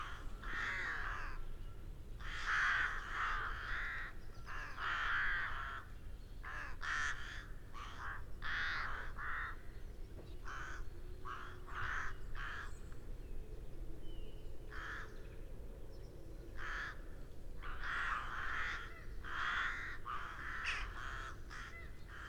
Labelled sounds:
Rook (Corvus frugilegus)
- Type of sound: call, flight call
- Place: Ryedale District, North Yorkshire, England, United Kingdom
- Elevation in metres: 90
- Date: 2018-12-26 10:20